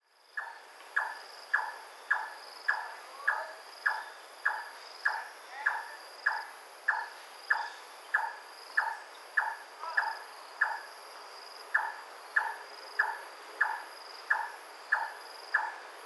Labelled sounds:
Large-tailed Nightjar (Caprimulgus macrurus)
- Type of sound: song
- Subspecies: bimaculatus
- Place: BirdLife International (Asia) Office, Singapore
- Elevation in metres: 10
- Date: 2022-10-11 19:30